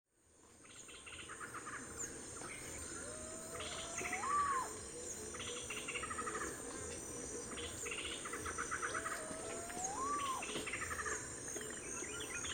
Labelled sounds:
White-crested Hornbill (Horizocerus albocristatus)
- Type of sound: song
- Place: Kakum NP, Ghana
- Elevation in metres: 140
- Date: 2017-11-05 09:11
- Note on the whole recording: the recording is increase 3 db